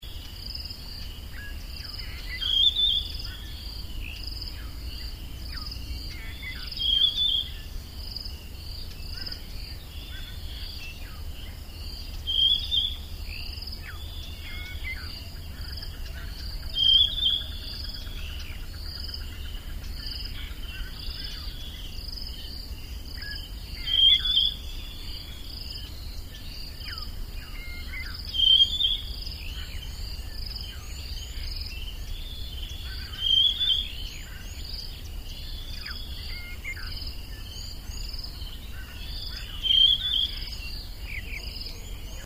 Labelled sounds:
Grey Tit-Flycatcher (Myioparus plumbeus)
- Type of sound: call
- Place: Blue Canyon Conservancy, South Africa
- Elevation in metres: 523
- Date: 2010-03-10 06:00
- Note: Second flycatcher calling in background